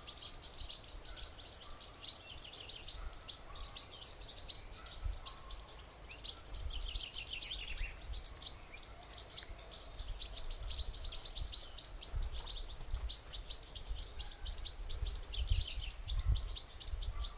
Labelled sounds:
European Goldfinch (Carduelis carduelis)
- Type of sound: begging call